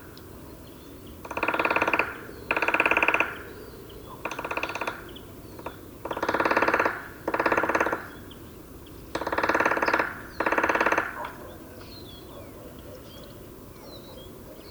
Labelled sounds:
Lesser Spotted Woodpecker (Dryobates minor)
- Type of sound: drumming